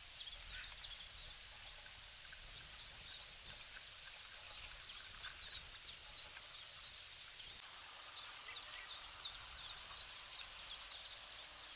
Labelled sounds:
Common Chiffchaff (Phylloscopus collybita)